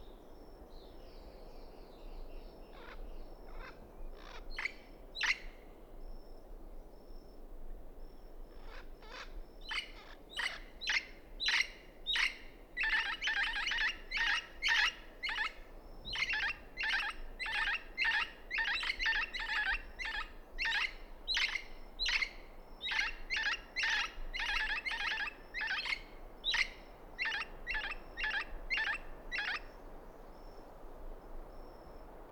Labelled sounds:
Red-lored Amazon (Amazona autumnalis)